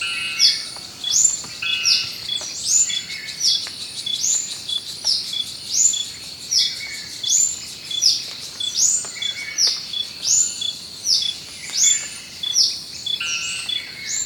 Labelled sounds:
Yellow-throated Bush Tanager (Chlorospingus flavigularis)
- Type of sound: dawn song, song
- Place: Plataforma, San Martin, Peru
- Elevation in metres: 1600
- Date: 2013-06-27 06:00